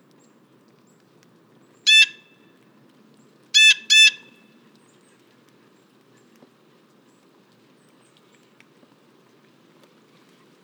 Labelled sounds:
Blue Jay (Cyanocitta cristata)
- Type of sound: call